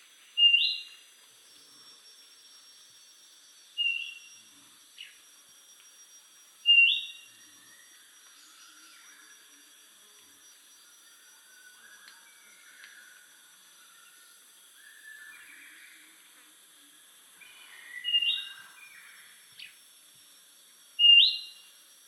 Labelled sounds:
Ferruginous Babbler (Pellorneum bicolor)
- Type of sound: song